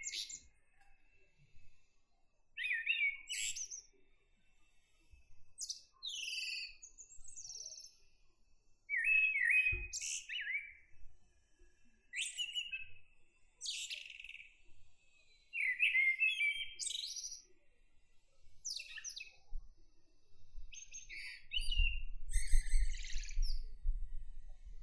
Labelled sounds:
Common Blackbird (Turdus merula)
- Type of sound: song